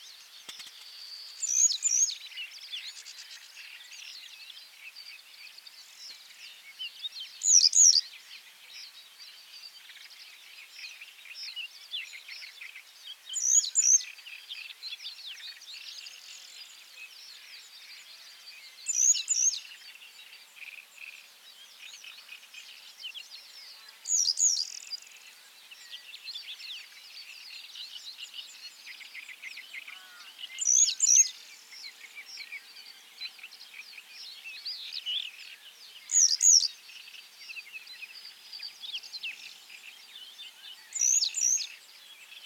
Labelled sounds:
Western Yellow Wagtail (Motacilla flava)
- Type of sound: song
- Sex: male
- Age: adult
- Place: Polder nahe Stützkow, Germany
- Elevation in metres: 0
- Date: 2021-06-17 11:23